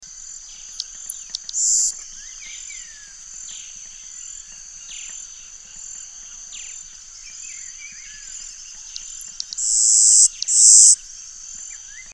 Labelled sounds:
Yellow-browed Sparrow (Ammodramus aurifrons)
- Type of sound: song
- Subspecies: tenebrosus
- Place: Mitu, Vaupes, Colombia
- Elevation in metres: 190
- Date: 2011-06-11 17:30